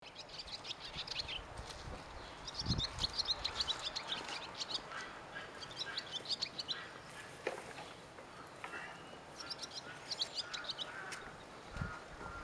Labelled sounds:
Barn Swallow (Hirundo rustica)
- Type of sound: song
- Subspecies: rustica
- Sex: male
- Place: Toky, Pidvolochys'kyi district, Ternopil's'ka oblast, Ukraine
- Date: 2019-05-08 11:35